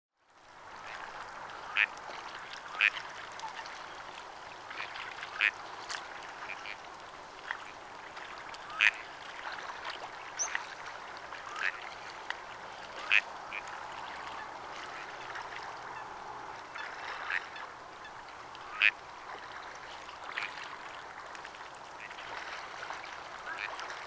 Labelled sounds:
Gadwall (Mareca strepera)
- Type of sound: call
- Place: Réserve Naturelle Du Haut Geer (near Geer), Liège, Wallonie, Belgium
- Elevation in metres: 130
- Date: 2021-01-22 15:00